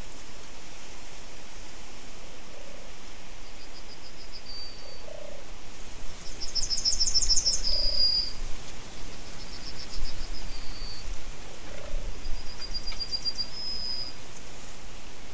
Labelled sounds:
Yellowhammer (Emberiza citrinella)
- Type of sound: song